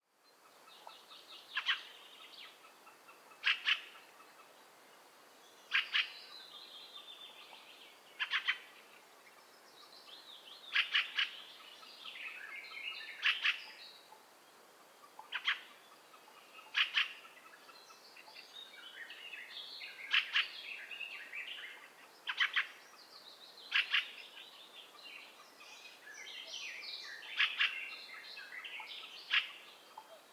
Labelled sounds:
Fieldfare (Turdus pilaris)
- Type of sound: call
- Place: Mścichy, Gmina Radziłów, grajewski, podlaskie, Poland
- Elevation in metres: 100
- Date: 2022-06-05 19:55
- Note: marshland